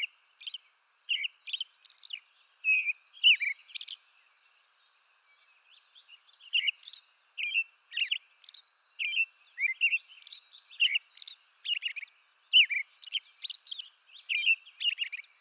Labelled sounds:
American Robin (Turdus migratorius)
- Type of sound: song